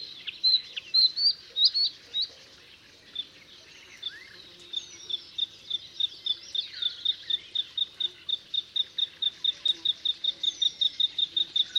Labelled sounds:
Bluethroat (Luscinia svecica)
- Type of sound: song